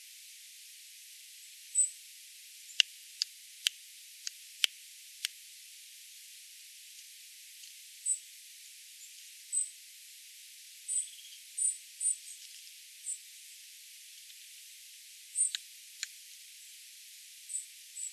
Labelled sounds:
European Crested Tit (Lophophanes cristatus)
- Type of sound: call